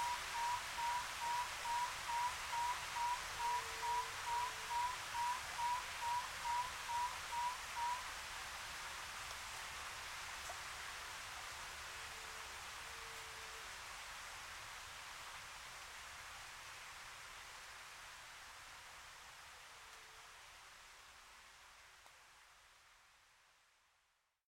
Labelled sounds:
Spotted Bamboowren (Psilorhamphus guttatus)
- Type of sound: song